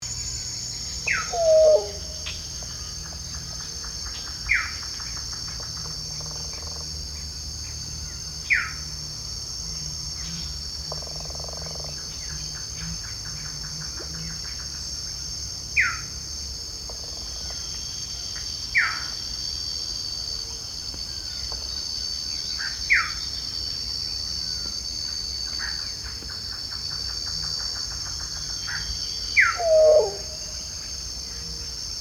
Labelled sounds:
Zigzag Heron (Zebrilus undulatus)
- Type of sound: call
- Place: Fazenda Santa Tereza, Rio Pixaim, Mato Grosso, Brazil
- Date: 2009-05-12 06:27
- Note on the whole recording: calls of adult after playback